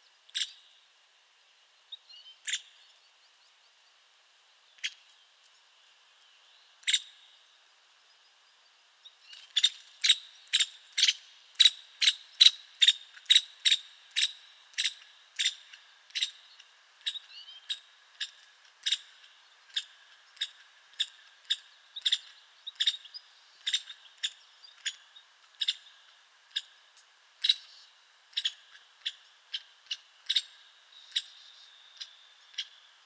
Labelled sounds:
Nuttall's Woodpecker (Dryobates nuttallii)
- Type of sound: call